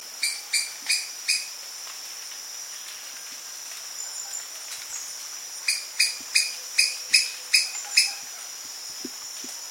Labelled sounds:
Helmeted Pygmy Tyrant (Lophotriccus galeatus)
- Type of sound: song
- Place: Kourou, piste de la Montagne Plomb, French Guiana
- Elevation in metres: 10
- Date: 2018-10-14 06:00